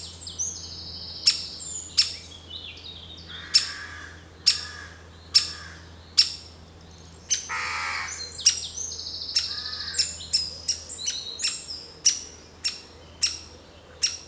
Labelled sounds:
Great Spotted Woodpecker (Dendrocopos major)